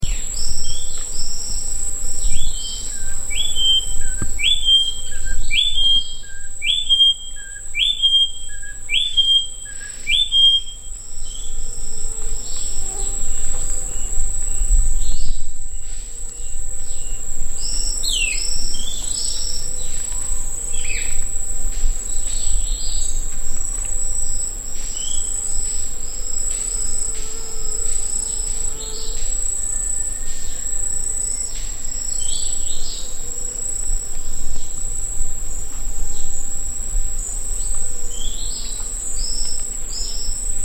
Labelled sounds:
Stripe-throated Wren (Cantorchilus leucopogon)
- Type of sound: song
- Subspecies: leucopogon
- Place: Maldonado, Esmeraldas, Ecuador
- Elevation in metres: 35
- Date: 2010-01-26 09:27
- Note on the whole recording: natural vocalization 3 song bouts with a long silent interval (120s), a pair nesting